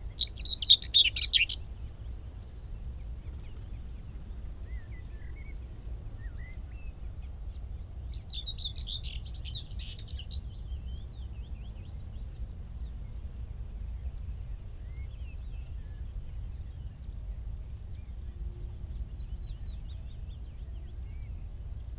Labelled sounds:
Common Whitethroat (Curruca communis)